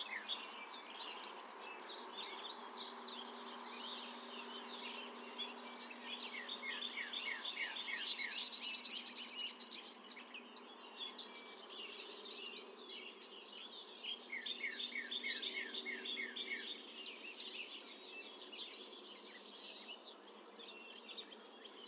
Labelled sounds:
Prairie Warbler (Setophaga discolor)
- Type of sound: song